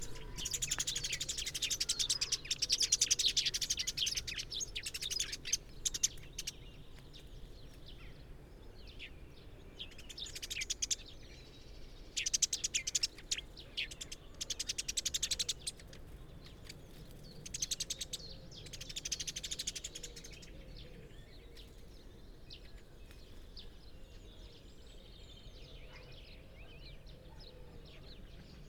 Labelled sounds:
Eurasian Tree Sparrow (Passer montanus)
- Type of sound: call
- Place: Ryedale District (near Helperthorpe), North Yorkshire, England, United Kingdom
- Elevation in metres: 80
- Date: 2017-04-16 09:09